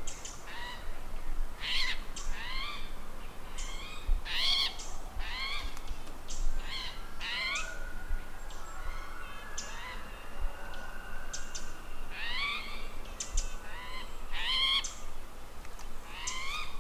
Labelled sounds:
Spotted Towhee (Pipilo maculatus)
- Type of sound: call